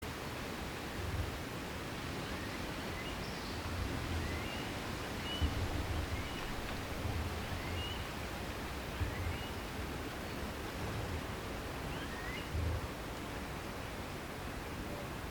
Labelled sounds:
Smooth-billed Ani (Crotophaga ani)
- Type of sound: call
- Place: Puerto Plata, Dominican Republic
- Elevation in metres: 60
- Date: 2015-01-24 16:00